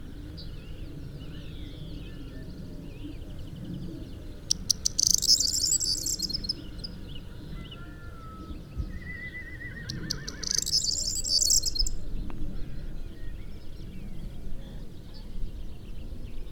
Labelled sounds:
Corn Bunting (Emberiza calandra)
- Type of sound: song
- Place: Ryedale District (near Helperthorpe), North Yorkshire, England, United Kingdom
- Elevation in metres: 80
- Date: 2018-04-22 06:58